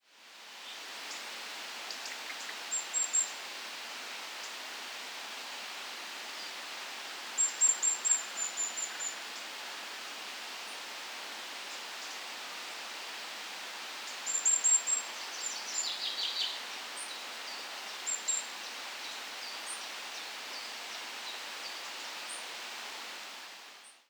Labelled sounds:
Common Firecrest (Regulus ignicapilla)
- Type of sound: call
- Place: Tobel, Schlins, Vorarlberg, Austria
- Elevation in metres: 550
- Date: 2021-06-25 17:15
- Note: Firecrest (Regulus ignicapillus) ?